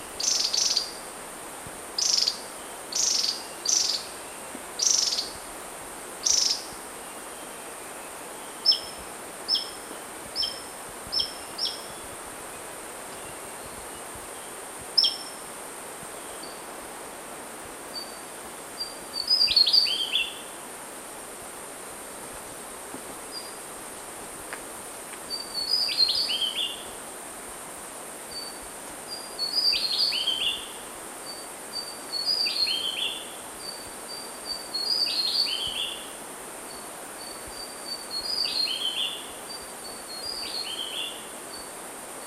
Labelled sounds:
Javan Tesia (Tesia superciliaris)
- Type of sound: call, song
- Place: Ciboadas, Jawa Barat, Indonesia
- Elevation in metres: 1600
- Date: 2001-09-10 09:30
- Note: At least two birds in understorey, along summit trail at 1700m